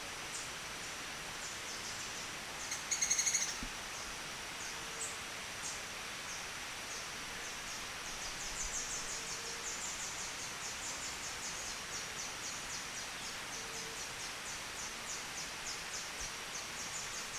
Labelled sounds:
Sepia-capped Flycatcher (Leptopogon amaurocephalus)
- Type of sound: song